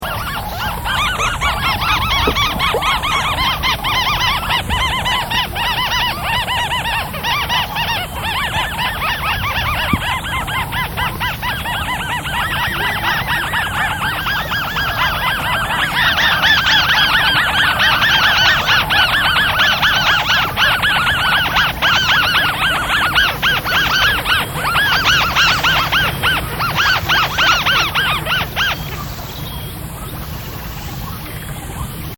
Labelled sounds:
White-browed Crake (Poliolimnas cinereus)
- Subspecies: cinerea
- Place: Pematanggadung, West Kalimantan, Borneo, Indonesia
- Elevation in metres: 10
- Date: 2008-12-04 6:45